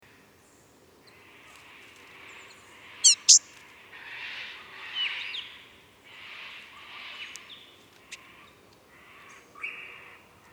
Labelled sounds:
Tasmanian Thornbill (Acanthiza ewingii)
- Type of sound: call
- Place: North Motton, Central Coast Council, Tasmania, Australia
- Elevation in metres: 120
- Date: 2020-06-07 09:30